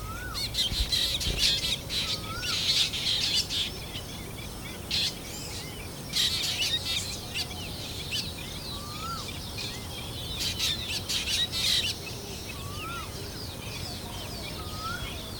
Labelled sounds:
Black Drongo (Dicrurus macrocercus)
- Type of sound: call